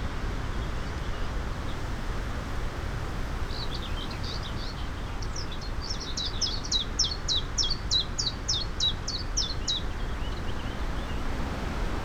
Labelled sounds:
Common Chiffchaff (Phylloscopus collybita)